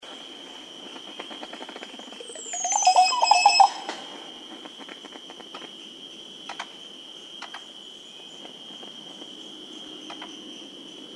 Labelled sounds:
Green Oropendola (Psarocolius viridis)
- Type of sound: song, song while displaying
- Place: São Gabriel da Cachoeira, Amazonas, Brazil
- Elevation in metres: 70
- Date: 1998-12-20 06:50